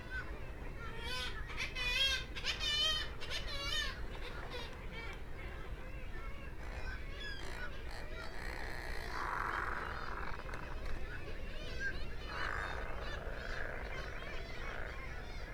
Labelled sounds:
Razorbill (Alca torda)